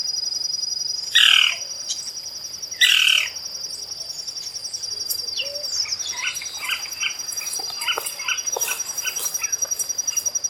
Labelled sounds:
Green-barred Woodpecker (Colaptes melanochloros)
- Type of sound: call, song
- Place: Reserva do Setor Sítio de Recreio Caraíbas-Goiânia, Goiás, Brazil
- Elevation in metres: 750
- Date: 2022-03-01 7:25